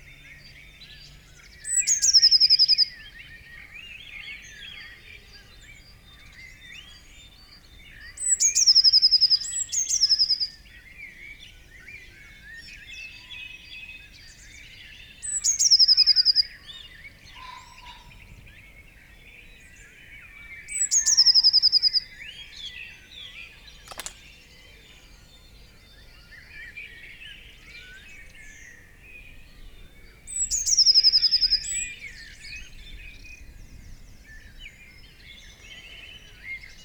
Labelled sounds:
Eurasian Blue Tit (Cyanistes caeruleus)
- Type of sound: call